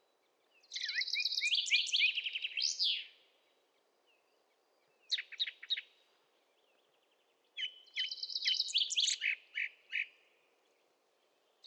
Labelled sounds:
Ring Ouzel (Turdus torquatus)
- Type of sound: song
- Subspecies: alpestris
- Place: Bellefontaine, Jura, Bourgogne-Franche-Comté, France
- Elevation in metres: 1100
- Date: 2021-04-23 07:00